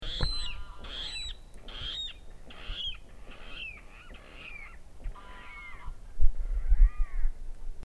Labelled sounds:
Water Rail (Rallus aquaticus)
- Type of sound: call
- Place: Wheldrake, York, England, United Kingdom
- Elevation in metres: 10
- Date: 2022-04-08 05:00
- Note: Descending calls from bird at edge of wetland